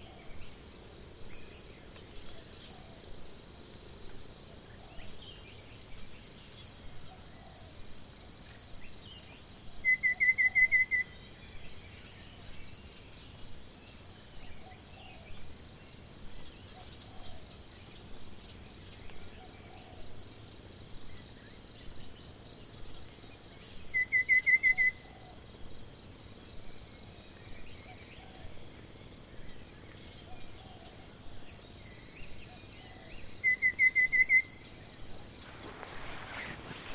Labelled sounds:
Buff-chested Babbler (Cyanoderma ambiguum)
- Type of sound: song